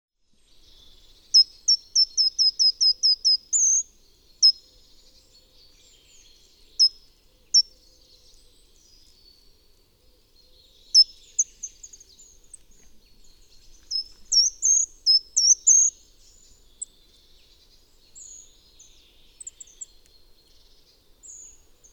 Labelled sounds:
Short-toed Treecreeper (Certhia brachydactyla)
- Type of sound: call, subsong
- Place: Bierbeek, Vlaams-Brabant, Vlaanderen, Belgium
- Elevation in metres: 110
- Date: 2021-02-21 08:30